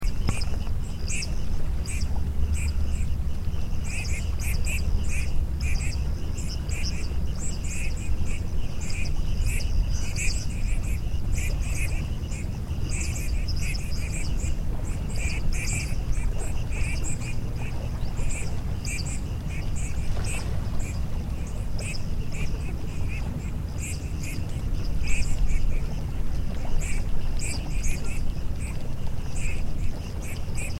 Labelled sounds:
Red-crested Pochard (Netta rufina)
- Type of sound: call
- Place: Rhine delta, Vorarlberg, Austria
- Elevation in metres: 395
- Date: 2011-10-03 12:30
- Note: flock of some 300 partly courting